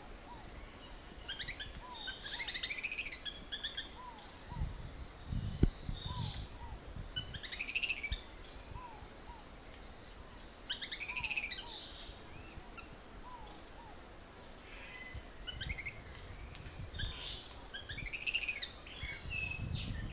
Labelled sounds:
Thick-billed Kingbird (Tyrannus crassirostris)
- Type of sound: call